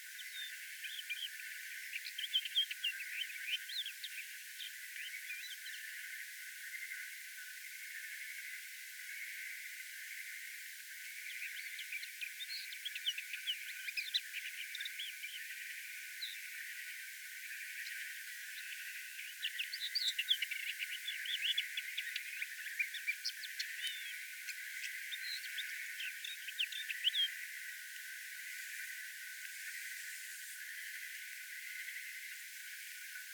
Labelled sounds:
Hume's Whitethroat (Sylvia althaea)
- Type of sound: song